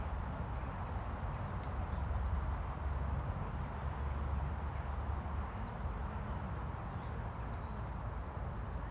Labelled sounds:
Dunnock (Prunella modularis)
- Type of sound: call
- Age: adult
- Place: Vicarage Lane (near Poynton), Cheshire East, England, United Kingdom
- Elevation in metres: 90
- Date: 2023-12-26 10:30
- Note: Calls from bird in hedgerow which forms part of territory